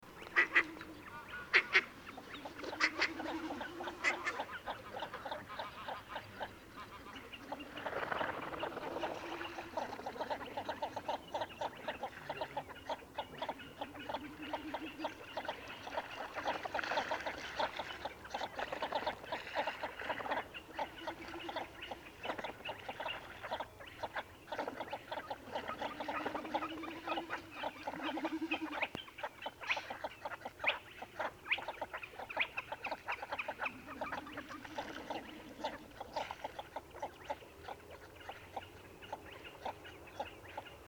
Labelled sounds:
Northern Shoveler (Spatula clypeata)
- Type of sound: call, song
- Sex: female, male
- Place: Ryholm, Västergötland, Sweden
- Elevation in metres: 90
- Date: 2011-04-24 21:36
- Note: First call of female and then display of male